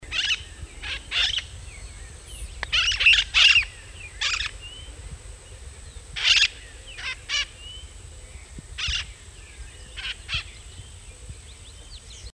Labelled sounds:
White-eyed Parakeet (Psittacara leucophthalmus)
- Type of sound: flight call
- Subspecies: callogenys
- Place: Zamora-Chinchipe: SE Zumba, Ecuador
- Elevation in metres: 1113
- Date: 2004-02-12 13:05
- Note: 3 birds. Dry scrub